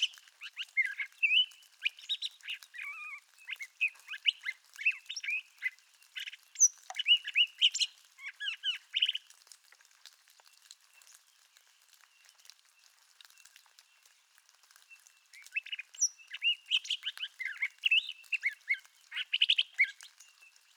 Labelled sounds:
Curve-billed Thrasher (Toxostoma curvirostre)
- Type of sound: song